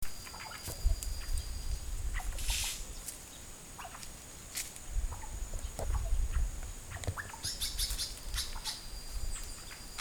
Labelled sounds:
Yellow-rumped Cacique (Cacicus cela)
- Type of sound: call, song
- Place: Peñalosa (Lloró), Chocó, Colombia
- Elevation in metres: 60
- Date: 2014-12-16 14:29
- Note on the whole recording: This recording was made next to a tree with approximately 12 nests of Yellow-rumped Cacique and various individuals on it, while some were leaving the tree others were coming, and lot of activity was observed